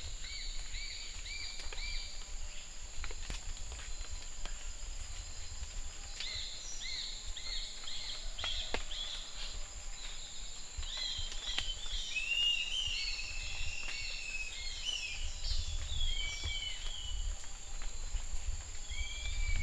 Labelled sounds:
Roadside Hawk (Rupornis magnirostris)
- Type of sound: song